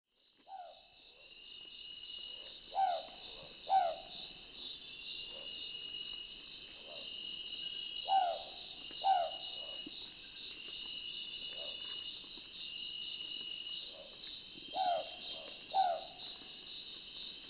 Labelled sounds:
Papuan Boobook (Ninox theomacha)
- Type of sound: song
- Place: Waigeo, Raja Ampat Islands, West Papua, Indonesia
- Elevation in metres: 750
- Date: 2014-12-28 04:51